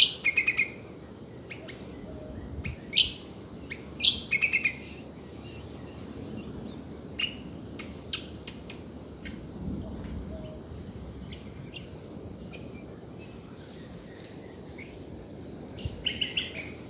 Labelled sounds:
Brown Honeyeater (Lichmera indistincta)
- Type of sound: song